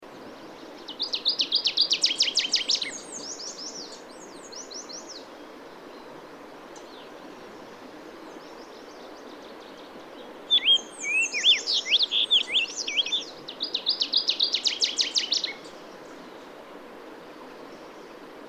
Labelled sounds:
Red Fox Sparrow (Passerella iliaca)
- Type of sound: song
- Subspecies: zaboria
- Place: Kougarok road, Nome, Alaska, United States
- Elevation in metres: 40
- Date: 2018-05-30 09:00